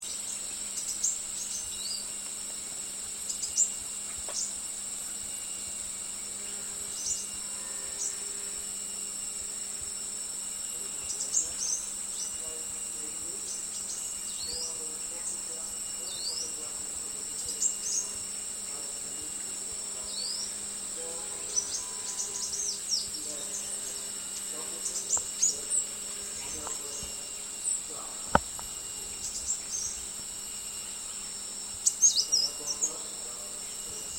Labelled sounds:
Ruby-cheeked Sunbird (Chalcoparia singalensis)
- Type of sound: song
- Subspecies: borneana
- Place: Sabah; Sepilok, Rainforest Discovery Centre (within 1km), Malaysia
- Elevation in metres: 30
- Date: 2009-10-14